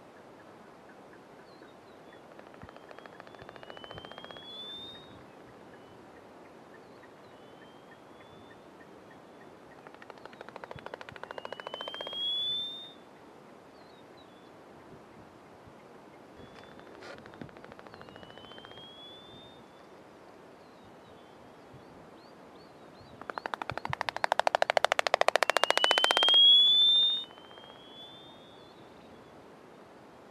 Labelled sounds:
Eastern Clapper Lark (Mirafra fasciolata)
- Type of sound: flight call